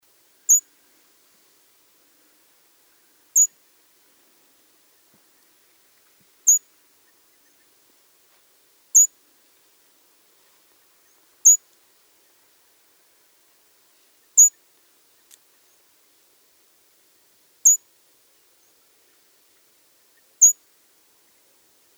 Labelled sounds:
Buffy Helmetcrest (Oxypogon stuebelii)
- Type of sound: Song
- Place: Los Nevados NP, above Manizales, Caldas, C Andes, Colombia
- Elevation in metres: 4135
- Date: 2012-04-20 09:14
- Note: Perched on an espeletia in paramo at entrance to park